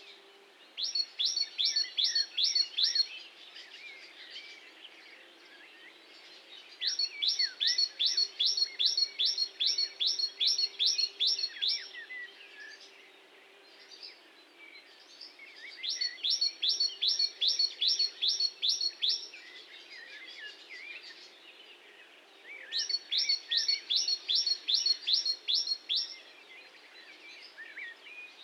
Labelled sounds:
Great Tit (Parus major)
- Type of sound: song